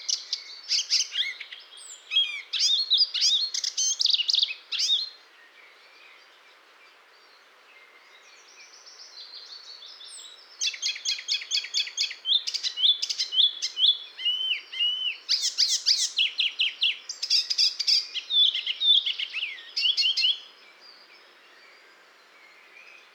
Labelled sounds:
Icterine Warbler (Hippolais icterina)
- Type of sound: song